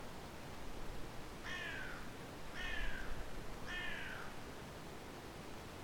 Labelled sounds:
Carrion Crow (Corvus corone)
- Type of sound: nocturnal flight call
- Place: Great Britain (near London), Greater London, England, United Kingdom
- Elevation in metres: 70
- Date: 2021-03-18 02:09